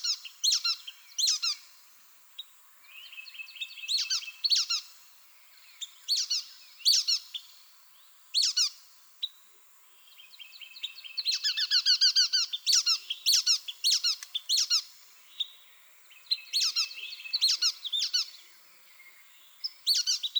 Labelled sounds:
Brown-headed Nuthatch (Sitta pusilla)